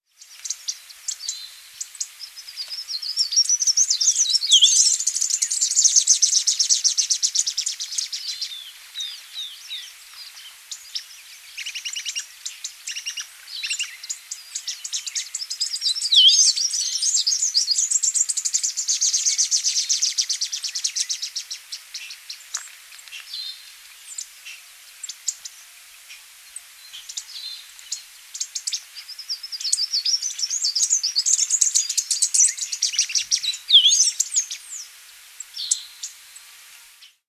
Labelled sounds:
Three-banded Warbler (Basileuterus trifasciatus)
- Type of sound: song
- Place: Abra Porculla, Piura, Peru
- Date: 2007-12-26 08:15
- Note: ID certainty 100%. (Archiv. tape 522 side A track 43 seq. A)